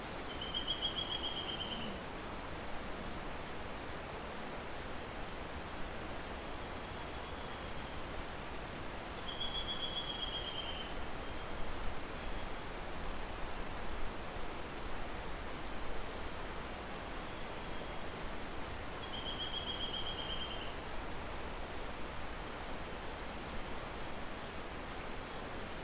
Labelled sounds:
Rufous-backed Antvireo (Dysithamnus xanthopterus)
- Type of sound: song
- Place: Serra dos Órgãos National Park - RJ, Brazil
- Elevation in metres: 1500
- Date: 2017-01-18 07:40